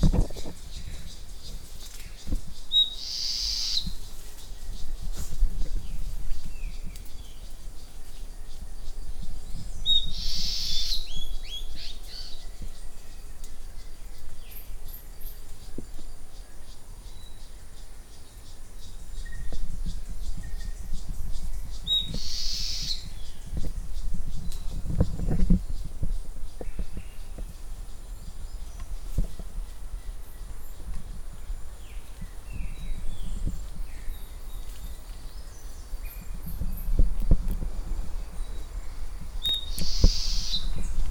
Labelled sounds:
Ochre-rumped Antbird (Drymophila ochropyga)
- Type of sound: song
- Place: Reserva Biológica Municipal Poço D'Anta, Juiz de Fora, MG., Brazil
- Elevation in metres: 850
- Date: 2015-10-10 16:59